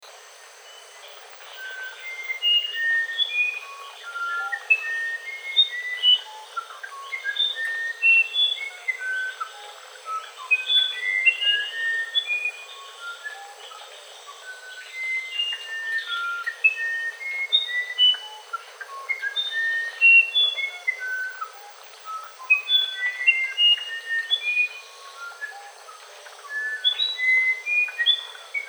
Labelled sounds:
Musician Wren (Cyphorhinus arada)
- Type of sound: song
- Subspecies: transfluvialis
- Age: adult
- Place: Novo Airão, Amazonas, Brazil
- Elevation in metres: 70
- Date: 2020-10-23 11:30